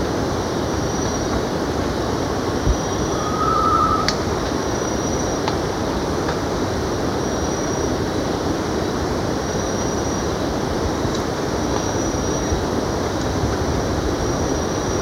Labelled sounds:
Grey Tinamou (Tinamus tao)
- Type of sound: female song